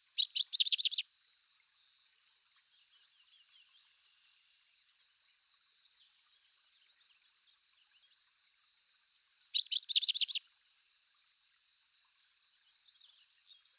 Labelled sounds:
Oaxaca Sparrow (Aimophila notosticta)
- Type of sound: song